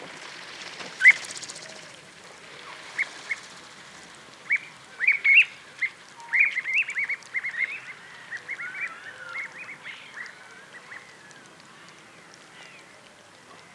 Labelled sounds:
Common Ringed Plover (Charadrius hiaticula)
- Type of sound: call, flight call, short calls
- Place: Dragey-Ronthon, Manche, Normandy, France
- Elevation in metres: 10
- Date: 2019-08-24 22:00